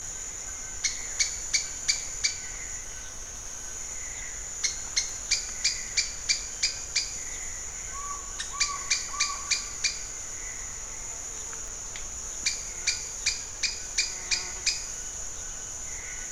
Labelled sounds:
Helmeted Pygmy Tyrant (Lophotriccus galeatus)
- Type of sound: call
- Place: Rio Grande area, Bolivar 100 -, Venezuela
- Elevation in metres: 400
- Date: 2002-07-23 07:30